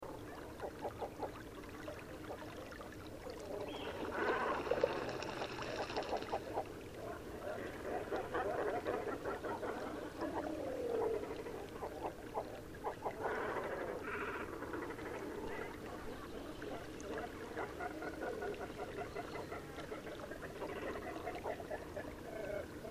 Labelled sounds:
Great Cormorant (Phalacrocorax carbo)
- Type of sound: call
- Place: Hammarsudden, Brevik, Västergötland, Sweden
- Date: 2007-04-15
- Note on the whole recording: Calls from a colony, recorded on a distance of 850 m. Orginal sound level